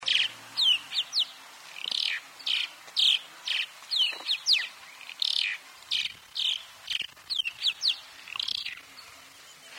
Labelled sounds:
Grey-breasted Martin (Progne chalybea)
- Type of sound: Song
- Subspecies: chalybea
- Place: Finca La Magnolia, Corregimiento Totumo, Ibague, Tolima, Colombia
- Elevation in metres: 1000
- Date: 1999-08-07 12:36
- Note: Bird with nest